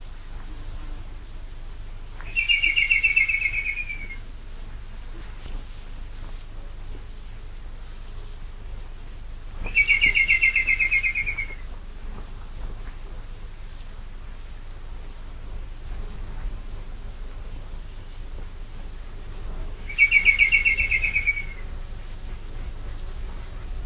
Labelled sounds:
Slaty-crowned Antpitta (Grallaricula nana)
- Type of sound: song
- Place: El Mirador Río Blanco, Mocoa, Putumayo, Colombia
- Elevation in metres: 2300
- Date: 2017-01-15 10:30